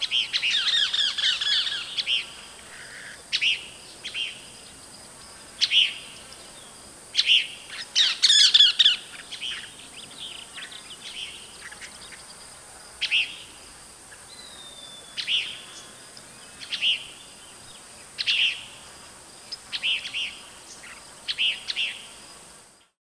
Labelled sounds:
Cassin's Kingbird (Tyrannus vociferans)
- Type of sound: call